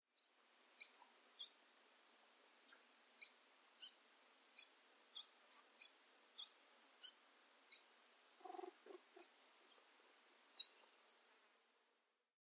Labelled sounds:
Pin-tailed Whydah (Vidua macroura)
- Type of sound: call
- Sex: male
- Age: adult
- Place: City of Matlosana (near Klerksdorp), Southern DC, North West, South Africa
- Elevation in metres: 1300
- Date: 2022-03-21 15:30
- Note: Male displaying from tree top